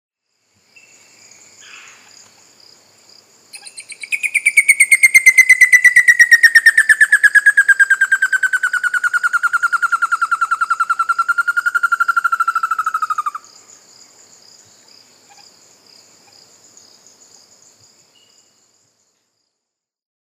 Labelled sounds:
Slaty Bristlefront (Merulaxis ater)
- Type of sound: song
- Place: Paraibuna, São Paulo, Brazil
- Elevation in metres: 800
- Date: 2013-06-29 16:00